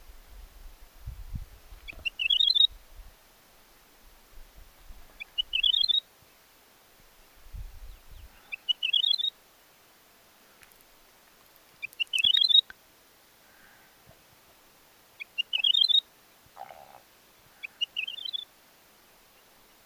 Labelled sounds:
Large-billed Lark (Galerida magnirostris)
- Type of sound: call